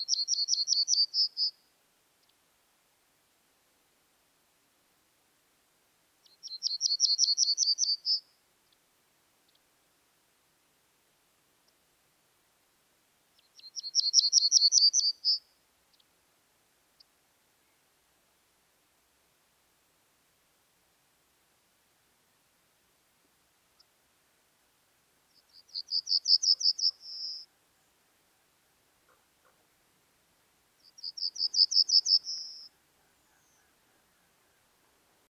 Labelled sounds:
Yellowhammer (Emberiza citrinella)
- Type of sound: song